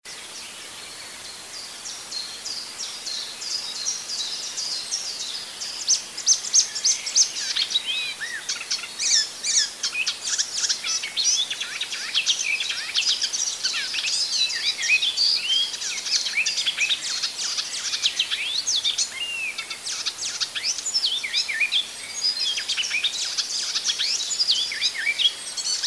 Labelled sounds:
Icterine Warbler (Hippolais icterina)
- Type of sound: song, subsong, song or subsong
- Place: Hallands Väderö, Sweden
- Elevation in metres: 5
- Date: 2016-05-19 06:25